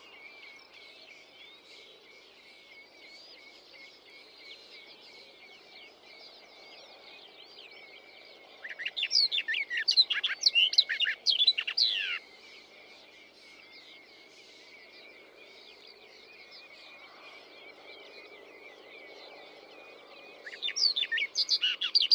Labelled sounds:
Barred Warbler (Curruca nisoria)
- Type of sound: song